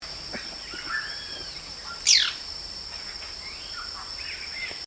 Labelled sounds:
White-bearded Manakin (Manacus manacus)
- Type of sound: call
- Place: Reserva Ecológica de Guapi Açu (REGUA), RJ, Brazil
- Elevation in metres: 30
- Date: 2017-08-27 17:00